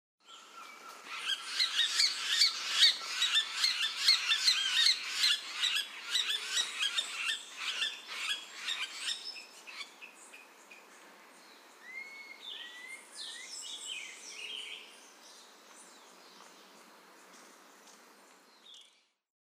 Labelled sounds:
Yellow-fronted Woodpecker (Melanerpes flavifrons)
- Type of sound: song
- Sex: female, male
- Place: Intervales State Park. Carmo road, Brazil
- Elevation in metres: 900
- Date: 2013-12-27 09:37